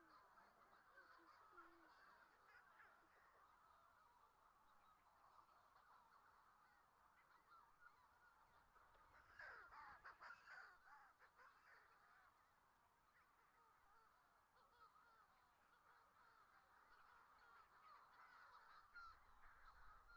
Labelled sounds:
Manx Shearwater (Puffinus puffinus)